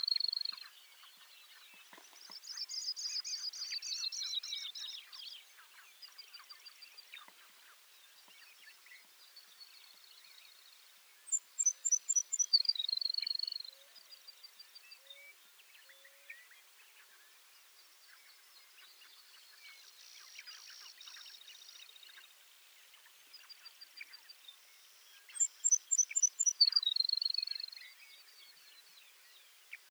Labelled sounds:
Baird's Sparrow (Centronyx bairdii)
- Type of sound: song